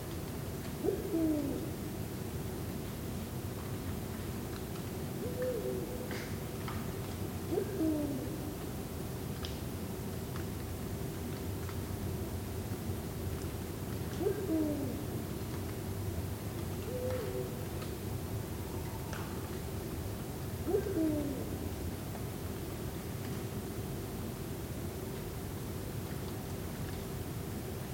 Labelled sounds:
Eurasian Eagle-Owl (Bubo bubo)
- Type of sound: song